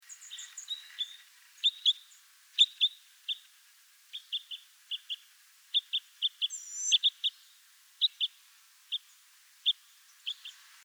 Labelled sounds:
Red Crossbill (Loxia curvirostra)
- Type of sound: call
- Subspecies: stricklandi
- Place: Crest Trail, Chiricahua Mountains, United States
- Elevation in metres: 2700
- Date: 2020-09-16 09:58